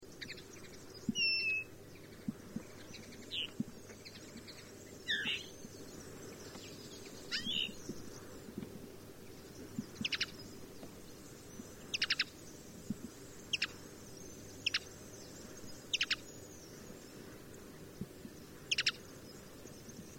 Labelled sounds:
Common Linnet (Linaria cannabina)
- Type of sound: call, flight call
- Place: Bellaguarda, Les Garrigues, Catalunya, Spain
- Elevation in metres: 650
- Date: 2016-03-22 08:50